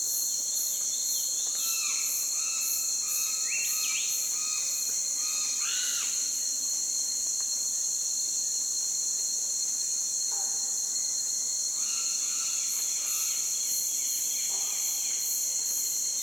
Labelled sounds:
Blue-crowned Racket-tail (Prioniturus discurus)
- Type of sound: call